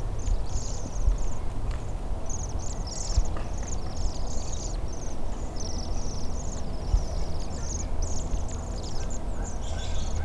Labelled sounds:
Bohemian Waxwing (Bombycilla garrulus)
- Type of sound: song